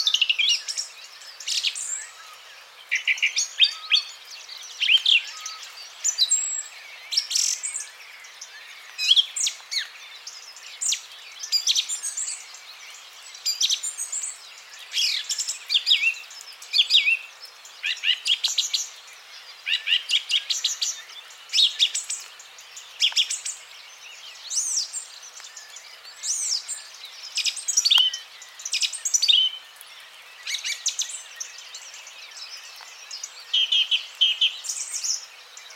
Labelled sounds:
Song Thrush (Turdus philomelos)
- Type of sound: song